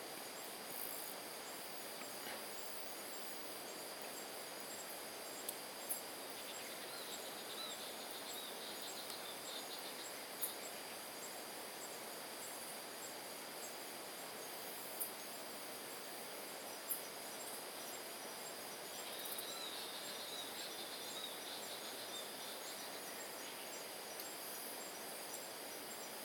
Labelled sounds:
Tropical Shearwater (Puffinus bailloni)
- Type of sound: call